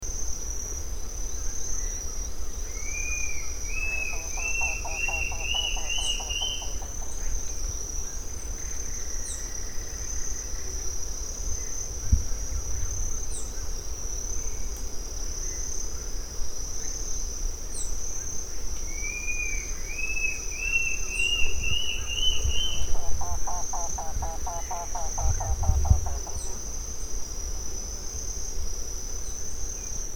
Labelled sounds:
Dark-billed Cuckoo (Coccyzus melacoryphus)
- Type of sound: song
- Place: Forestal Belga (Cruce Caballero), San Pedro, Misiones, Argentina
- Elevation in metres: 420
- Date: 2019-10-10 10:00
- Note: BLL513-01 "AVES ARGENTINAS/AOP Inventario Fauna"